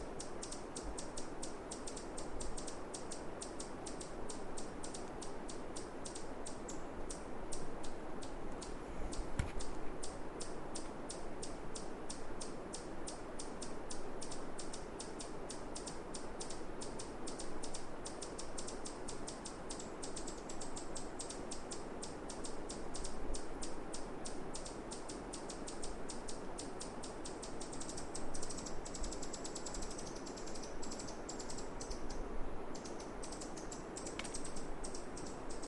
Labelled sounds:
Fork-tailed Woodnymph (Thalurania furcata)
- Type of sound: call